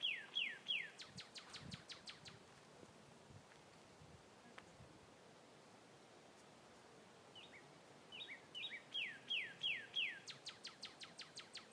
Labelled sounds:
Northern Cardinal (Cardinalis cardinalis)
- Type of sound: song